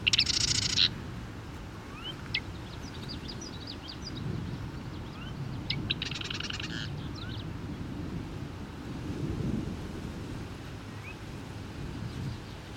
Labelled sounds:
Marsh Wren (Cistothorus palustris)
- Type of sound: song